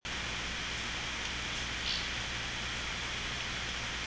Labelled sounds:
Dickcissel (Spiza americana)
- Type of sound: flight call
- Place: Coraopolis, Allegheny County, Pennsylvania, United States
- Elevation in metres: 340
- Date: 2015-05-28 00:25
- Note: Recorded by automated station just after 12:25am EDT. Not heard by any human listener in real time. Call just before the 2-second mark in the audio clip . Distinguished from Rose-breasted Grosbeak "buzz" call by flatness, pitch, and the fact that each note within the call is distinct from the others rather than modulated, imparting a "flatulent" impression. This effect is obvious when the call is played back at 1/4 speed, confirming the identification